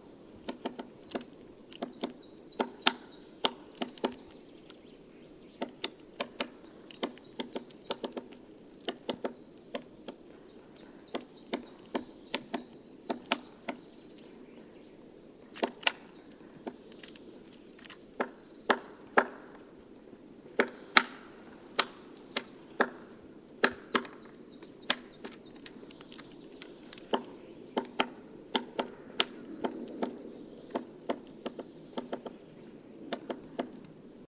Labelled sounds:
White-backed Woodpecker (Dendrocopos leucotos)
- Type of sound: feeding